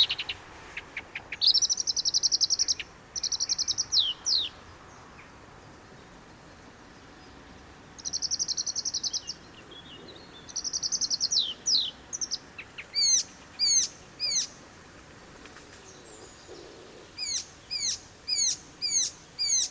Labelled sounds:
Icterine Warbler (Hippolais icterina)
- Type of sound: song